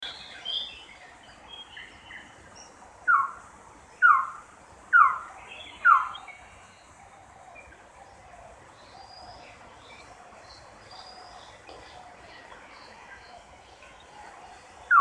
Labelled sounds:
Malabar Trogon (Harpactes fasciatus)
- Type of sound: call, song
- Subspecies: malabaricus
- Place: Chandreshwar Hill (near Mulem), South Goa, Goa, India
- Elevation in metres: 220
- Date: 2016-04-20 09:40